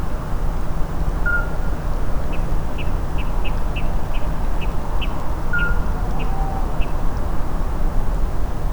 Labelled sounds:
Water Rail (Rallus aquaticus)
- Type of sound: nocturnal flight call
- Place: Arrondissement de Tulle (near Tulle), Corrèze, Nouvelle-Aquitaine, France
- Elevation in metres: 320
- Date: 2024-03-13 01:35
- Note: Bonsoir, Une série de cris non identifiés, merci pour votre aide. Pierre